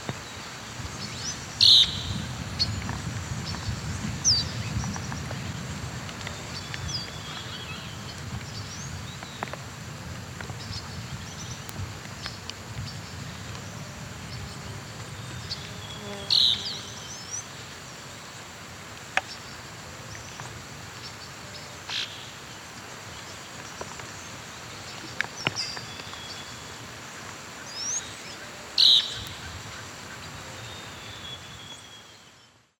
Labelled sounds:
Mottle-backed Elaenia (Elaenia gigas)
- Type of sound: call